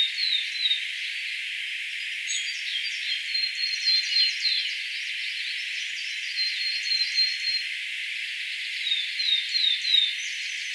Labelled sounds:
Willow Tit (Poecile montanus)
- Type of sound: song